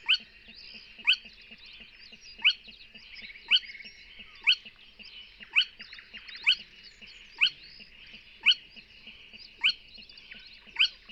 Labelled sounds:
Spotted Crake (Porzana porzana)
- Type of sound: song